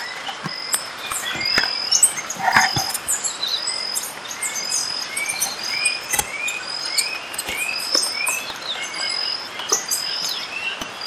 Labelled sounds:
Red-necked Tanager (Tangara cyanocephala)
- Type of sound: song
- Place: Antonina, Parana Pousada Vila Flor Sede Orninthos, Brazil
- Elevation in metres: 70
- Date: 2019-04-14 7:31